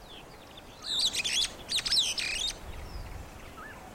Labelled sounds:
Superb Starling (Lamprotornis superbus)
- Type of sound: song
- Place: Ol Pajeta Conservancy, Laikipia, Kenya
- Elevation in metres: 1800
- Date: 2015-05-03 08:30